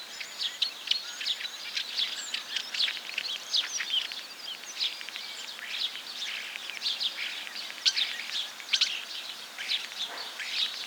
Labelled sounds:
Common Starling (Sturnus vulgaris)
- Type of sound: song